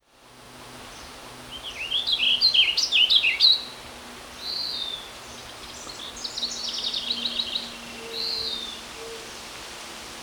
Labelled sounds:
Warbling Vireo (Vireo gilvus)
- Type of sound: call, song
- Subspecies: gilvus
- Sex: male
- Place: The Narrows, Glenbow Ranch Provincial Park, Alberta, Canada
- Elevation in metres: 1100
- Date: 2018-06-24 09:38